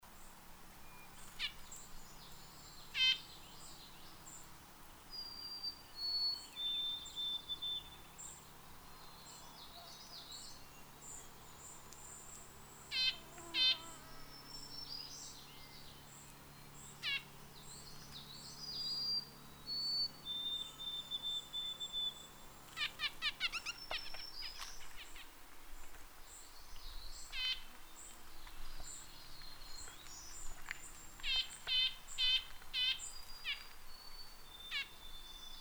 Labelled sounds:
Red-breasted Nuthatch (Sitta canadensis)
- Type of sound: call
- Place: Seawall, ME, United States
- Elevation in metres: 0
- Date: 2014-07-11 07:49
- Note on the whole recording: possible juvenile, calls with higher pitched notes were uttered in short flights